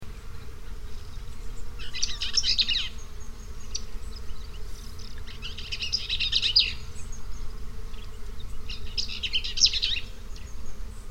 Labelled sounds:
Bell's Vireo (Vireo bellii)
- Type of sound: song
- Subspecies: arizonae
- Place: Maricopa County, Arizona, United States
- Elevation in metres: 600
- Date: 2019-09-14 07:10